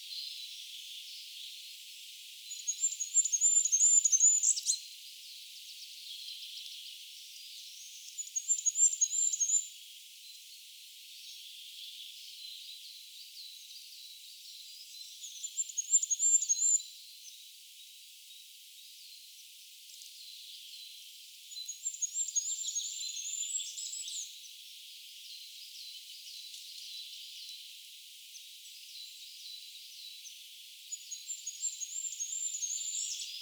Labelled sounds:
Goldcrest (Regulus regulus)
- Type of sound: song